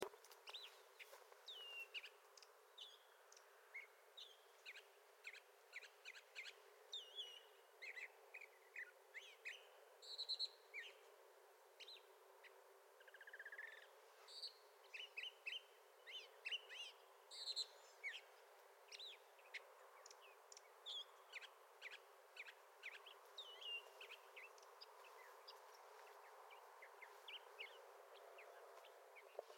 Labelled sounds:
Ocellated Thrasher (Toxostoma ocellatum)
- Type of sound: song
- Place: Azumbilla, Nicolás Bravo, Puebla, Mexico
- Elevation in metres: 2200
- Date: 2021-12-22 07:30